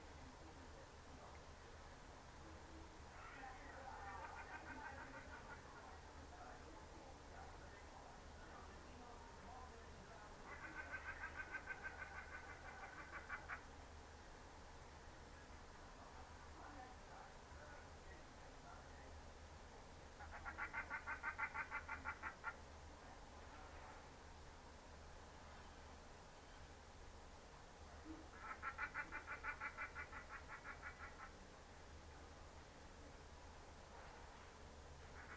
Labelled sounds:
Common Shelduck (Tadorna tadorna)
- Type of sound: nocturnal flight call
- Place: Minnertsga, Waadhoeke, Friesland, Netherlands
- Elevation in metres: 0
- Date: 2022-04-14 23:00